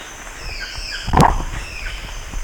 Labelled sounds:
Red-fan Parrot (Deroptyus accipitrinus)
- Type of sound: call
- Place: La Barquilla de Fresa Lodge, Las Claritas, Bolivar, Venezuela
- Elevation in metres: 150
- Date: 1994-07-12